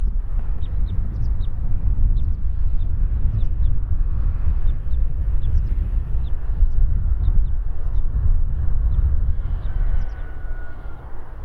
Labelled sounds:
Parrot Crossbill (Loxia pytyopsittacus)
- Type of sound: flight call
- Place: Nieuw Balinge, Midden-Drenthe, Drenthe, Netherlands
- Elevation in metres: 20
- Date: 2017-10-13 08:00